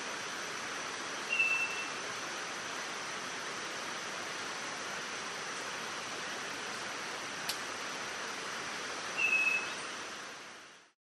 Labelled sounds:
Southern Nightingale-Wren (Microcerculus marginatus)
- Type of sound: song